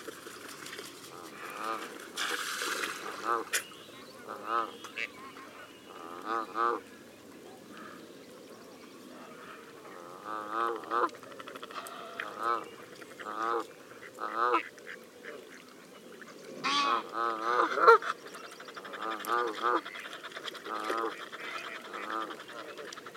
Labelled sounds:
Egyptian Goose (Alopochen aegyptiaca)
- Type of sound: call